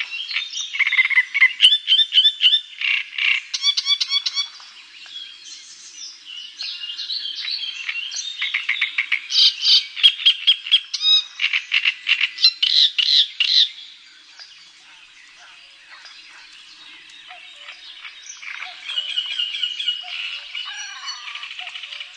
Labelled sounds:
Great Reed Warbler (Acrocephalus arundinaceus)
- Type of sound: song